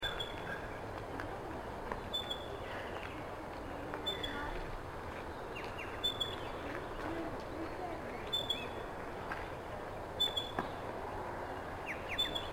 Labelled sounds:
Spotted Pardalote (Pardalotus punctatus)
- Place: Echuca Regional Park, Echuca, Victoria, Australia
- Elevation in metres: 100
- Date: 2020-07-06 16:00
- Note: A bird calling from trees near the river